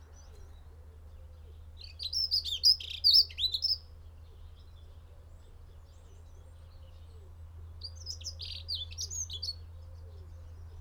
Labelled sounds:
Dunnock (Prunella modularis)
- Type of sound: song
- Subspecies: occidentalis
- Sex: male
- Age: adult
- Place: Ryedale District (near Helperthorpe), North Yorkshire, England, United Kingdom
- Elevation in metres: 80
- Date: 2023-02-06 08:42